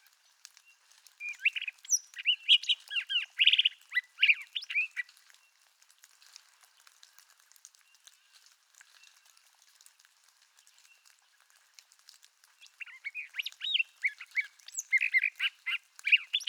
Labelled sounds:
Curve-billed Thrasher (Toxostoma curvirostre)
- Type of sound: song